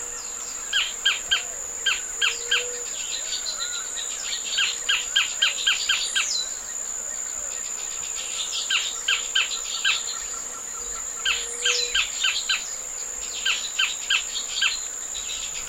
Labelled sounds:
Rusty-backed Antwren (Formicivora rufa)
- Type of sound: call
- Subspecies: urubambae
- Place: Quebrada Upaquihua (Tarapoto) San Martin, Peru
- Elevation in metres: 420
- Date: 2014-05-20 13:00